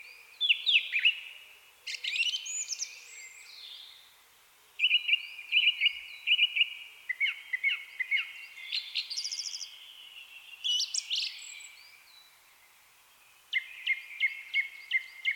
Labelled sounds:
Song Thrush (Turdus philomelos)
- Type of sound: song